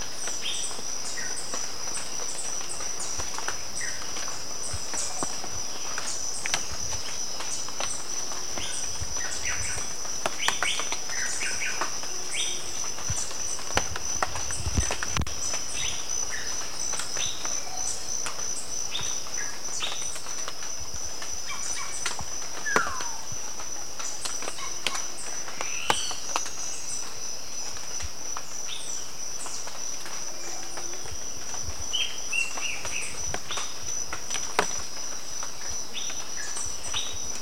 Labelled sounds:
Selva Cacique (Cacicus koepckeae)
- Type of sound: call